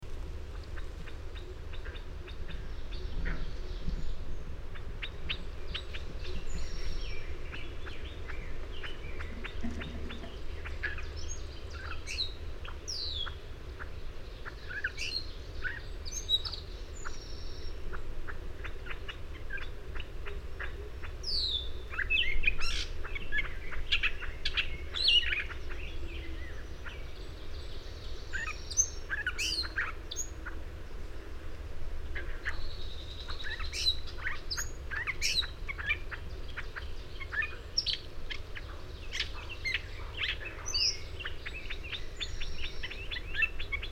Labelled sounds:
Grey Catbird (Dumetella carolinensis)
- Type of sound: call, song
- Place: New York: Arnot Forest--Irish Hill, 2.6 km E Cayuta, United States
- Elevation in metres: 600
- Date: 2018-06-12 07:30